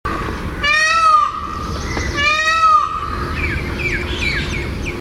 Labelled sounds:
Indian Peafowl (Pavo cristatus)
- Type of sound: call
- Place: mt.abu, India
- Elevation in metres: 1500
- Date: 2012-05-29